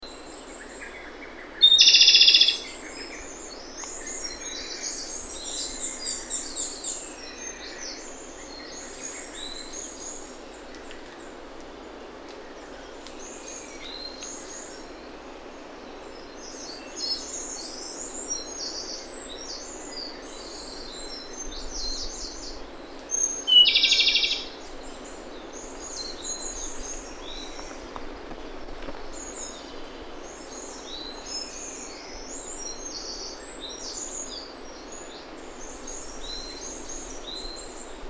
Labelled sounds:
Japanese Robin (Larvivora akahige)
- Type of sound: song
- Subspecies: tanensis
- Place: Miyake-jima, lakeside (3), Japan
- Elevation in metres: 60
- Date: 2012-06-19 10:20